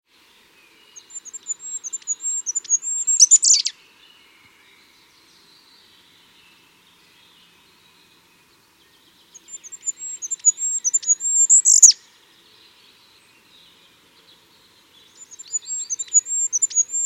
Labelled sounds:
Goldcrest (Regulus regulus)
- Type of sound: song
- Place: Fröstorp, Tibro, Västergötland, Sweden
- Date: 2009-05-18